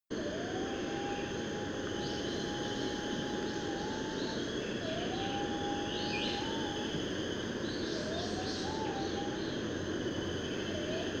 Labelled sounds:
Taiwan Green Pigeon (Treron formosae)
- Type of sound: song
- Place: Orchid Island, Taiwan
- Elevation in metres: 60
- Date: 2020-04-19 16:30